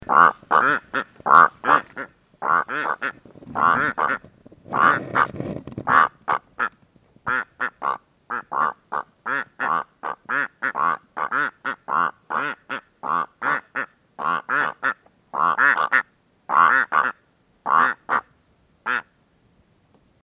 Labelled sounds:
Karoo Korhaan (Eupodotis vigorsii)
- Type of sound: song
- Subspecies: vigorsii
- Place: R358-R14, Khâi-Ma Municipality, Namakwa, Northern Cape, South Africa
- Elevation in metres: 700
- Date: 2019-10-26 10:56